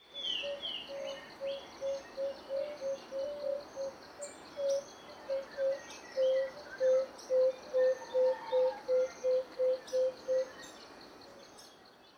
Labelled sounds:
Blue-spotted Wood Dove (Turtur afer)
- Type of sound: song
- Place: TASOK grounds, Kinshasa, Congo (Democratic Republic)
- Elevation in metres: 340
- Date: 2016-02-06 07:30